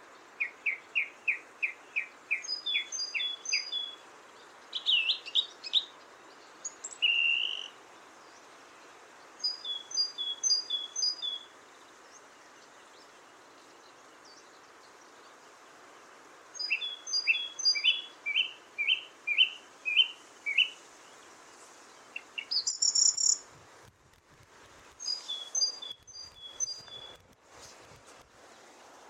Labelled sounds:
Song Thrush (Turdus philomelos)
- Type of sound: song